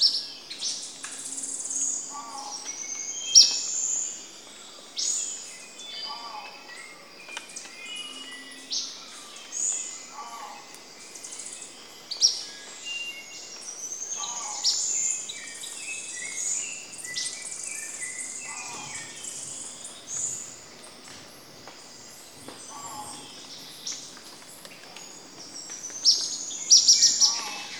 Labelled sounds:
Ornate Flycatcher (Myiotriccus ornatus)